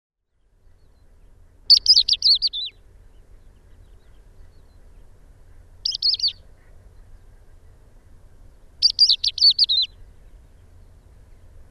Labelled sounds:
Crested Lark (Galerida cristata)
- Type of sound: song
- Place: Schipgatduinen, Koksijde, Belgium
- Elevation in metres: 10
- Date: 2021-03-02 11:00